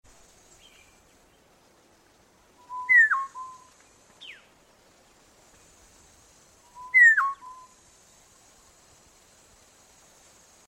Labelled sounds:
East Coast Boubou (Laniarius sublacteus)
- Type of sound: duet, song
- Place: Changombe Forest, Rabai District, Coastal Province, Kenya
- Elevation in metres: 120
- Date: 2012-02-12 15:30